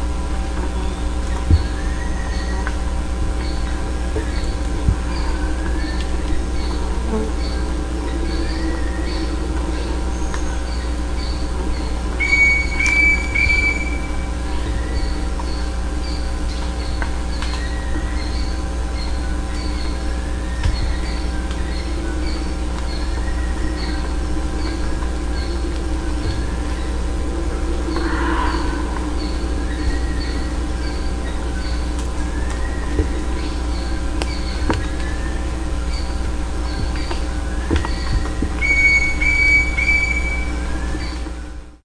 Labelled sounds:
Ringed Woodpecker (Celeus torquatus)
- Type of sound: call?